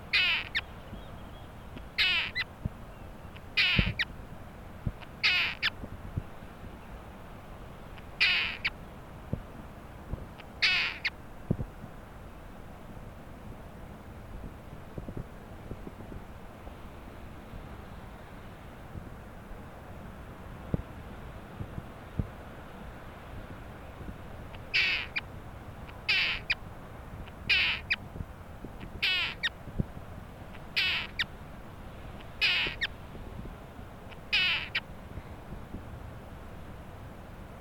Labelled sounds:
European Storm Petrel (Hydrobates pelagicus)
- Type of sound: call